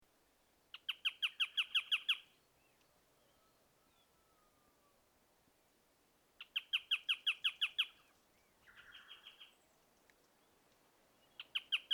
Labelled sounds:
Ochre-flanked Tapaculo (Eugralla paradoxa)
- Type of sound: song
- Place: Road 580, Castro, Chiloé, Los Lagos, Chile
- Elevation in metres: 420
- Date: 2015-01-14 10:30
- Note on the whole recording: Natural vocalizations from two birds in thick scrub, each on opposite sides of the road. Recording not modified